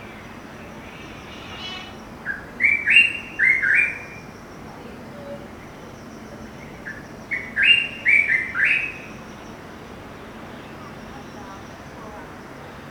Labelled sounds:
Dark-capped Bulbul (Pycnonotus tricolor)
- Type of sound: song